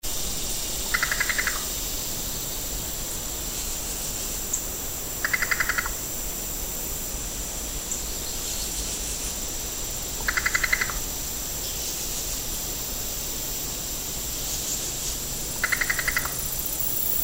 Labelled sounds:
American Crow (Corvus brachyrhynchos)
- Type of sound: call
- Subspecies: brachyrhynchos
- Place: Rankin Bottoms, White Pine, Tennessee, United States
- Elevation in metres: 100
- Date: 2010-07-21
- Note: This bird cackled like this for several minutes